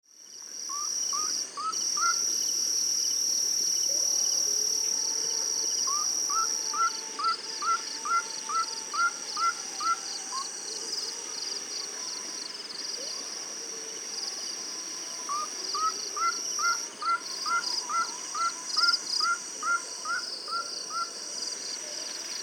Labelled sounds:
Pale-vented Bush-hen (Amaurornis moluccana)
- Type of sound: call
- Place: Lolobata National Park, Binagara Halmahera, Indonesia
- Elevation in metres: 190
- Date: 2015-01-07 04:56